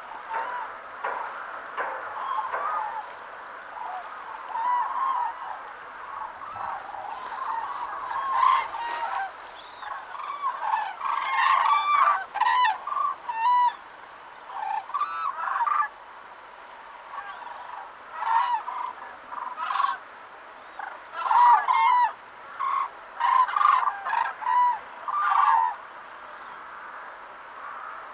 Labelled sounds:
Black-necked Crane (Grus nigricollis)
- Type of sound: flight call